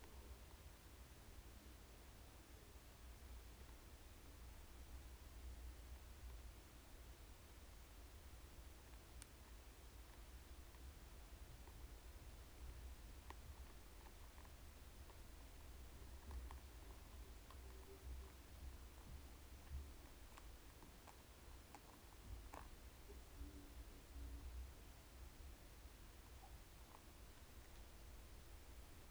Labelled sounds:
Tropidopola cylindrica
- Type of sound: calling song